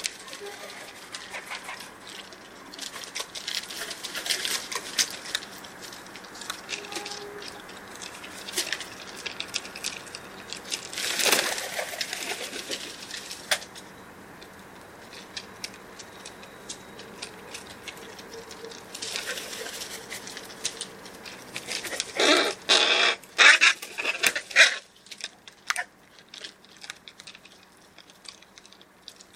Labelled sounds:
Hooded Crow (Corvus cornix)